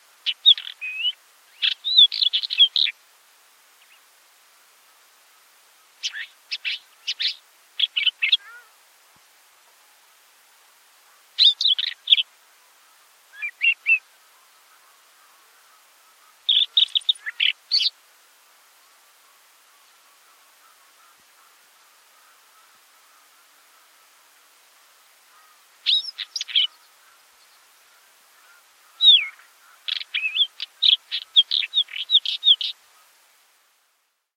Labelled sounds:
Capped Wheatear (Oenanthe pileata)
- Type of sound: song